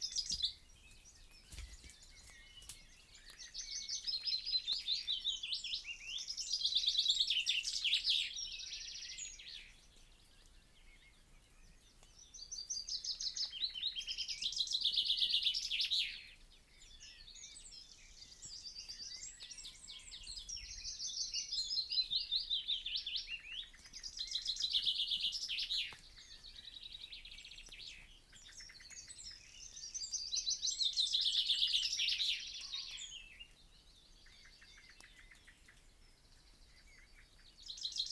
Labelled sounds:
Common Chaffinch (Fringilla coelebs)
- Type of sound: song